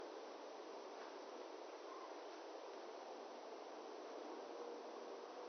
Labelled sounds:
Common Crane (Grus grus)
- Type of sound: flight call
- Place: Arnhem, Arnhem, Gelderland, Netherlands
- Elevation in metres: 10
- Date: 2015-10-15 00:50